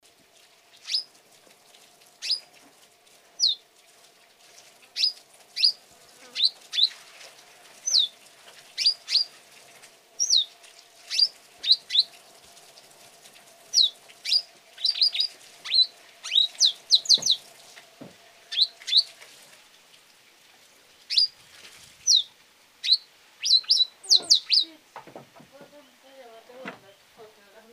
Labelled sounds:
African Pied Wagtail (Motacilla aguimp)
- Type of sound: call, song
- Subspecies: vidua
- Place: Katara Lodge, Kichwamba Escarpment, South of Queen Elizabeth NP, Ankole District, Uganda
- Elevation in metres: 1250
- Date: 2010-06-26 11:50
- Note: 2 birds, probably pair, same birds as xc64945